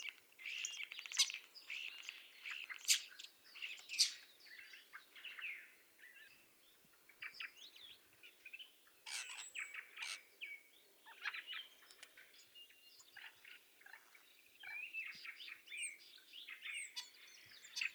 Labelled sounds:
Common Starling (Sturnus vulgaris)
- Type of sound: song